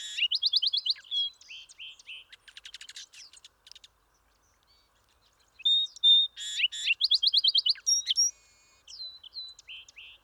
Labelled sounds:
Song Sparrow (Melospiza melodia)
- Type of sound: song